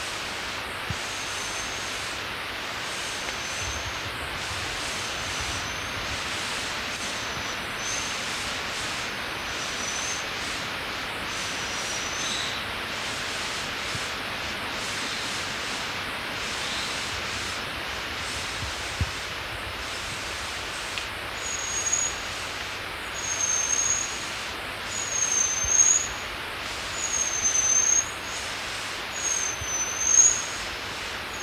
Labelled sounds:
Andean Laniisoma (Laniisoma buckleyi)